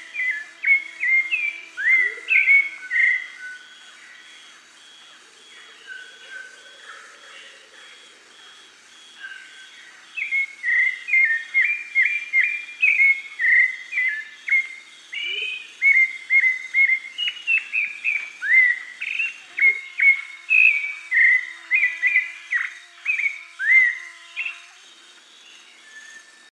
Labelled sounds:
Hauxwell's Thrush (Turdus hauxwelli)
- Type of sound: song